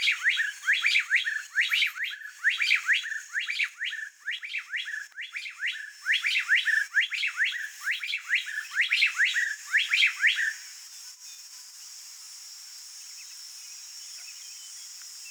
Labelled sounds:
Stone Partridge (Ptilopachus petrosus)
- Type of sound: call